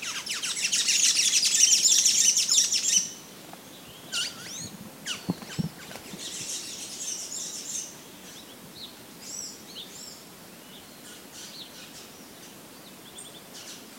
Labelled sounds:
Blue-grey Tanager (Thraupis episcopus)